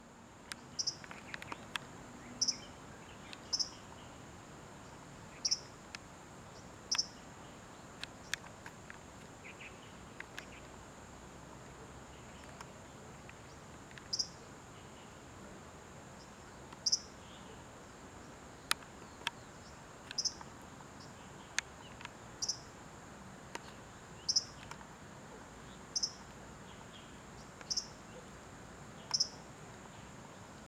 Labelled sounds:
Arctic Warbler (Phylloscopus borealis)
- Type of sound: call, song
- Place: Shoufeng Township, Hualien County, Taiwan Province, Taiwan
- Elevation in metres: 40
- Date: 2015-11-29 07:44
- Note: 黃眉